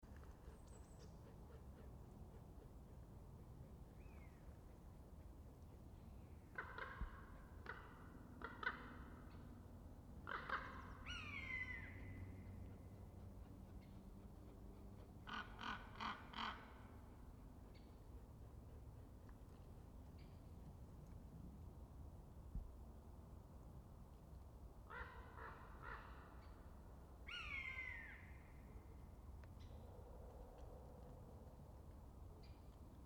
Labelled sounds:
Northern Raven (Corvus corax)
- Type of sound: call
- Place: Naturpark Stromberg-Heuchelberg, Baden-Württemberg, Germany
- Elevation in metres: 420
- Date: 2014-02-03 13:30
- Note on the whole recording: Two ravens land on larch tree. Break off twigs - nesting material? Buzzard sits on another tree close by. Ravens finally take off, leaving buzzard behind. Not exact location due to conservation